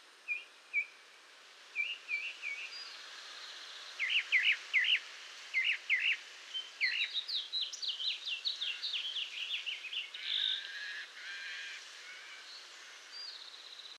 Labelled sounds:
Northern Mockingbird (Mimus polyglottos)
- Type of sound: song